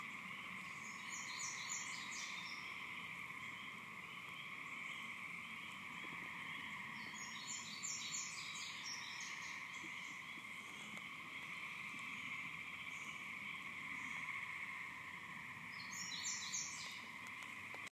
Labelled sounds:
Indigo Bunting (Passerina cyanea)
- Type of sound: song
- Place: Pennyfield Lock, Montgomery County, Maryland, United States
- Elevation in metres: 50
- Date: 2016-05-03 19:30
- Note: No modification of recording. Bird not seen